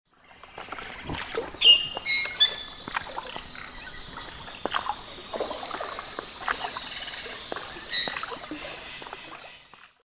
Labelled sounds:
Black-headed Parrot (Pionites melanocephalus)
- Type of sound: call
- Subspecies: pallidus
- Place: Orellana: Laguna Añangu ('Napo Wildlife Center'), s-bank Río Napo, Ecuador
- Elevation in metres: 235
- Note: Moore et al. 2013: Bird Sounds of Ecuador DVD single bird